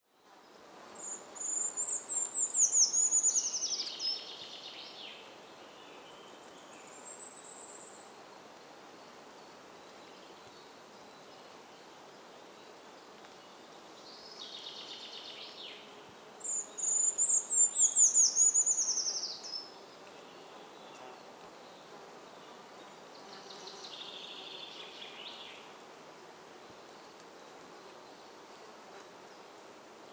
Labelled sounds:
Eurasian Treecreeper (Certhia familiaris)
- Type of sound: song
- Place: Cros-de-Montvert, Cantal, Auvergne-Rhône-Alpes, France
- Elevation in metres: 550
- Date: 2019-05-31 13:40